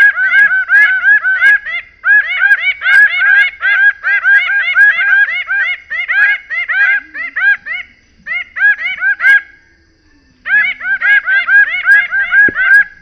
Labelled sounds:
Red Bird-of-paradise (Paradisaea rubra)
- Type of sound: song